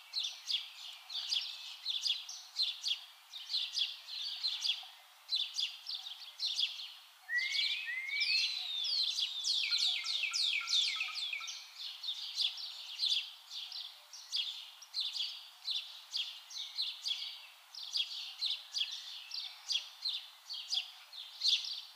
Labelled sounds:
Spotless Starling (Sturnus unicolor)
- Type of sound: song